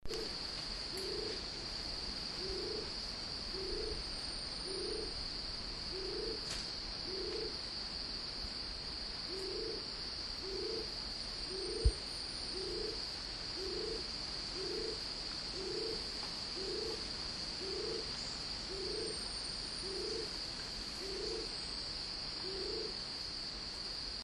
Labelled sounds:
Cream-breasted Fruit Dove (Ptilinopus merrilli)
- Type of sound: call
- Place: Hamut Camp #2, Baliuag, Sierra Madre Mountains, Luzon, Philippines
- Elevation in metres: 1000
- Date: 2007-03-07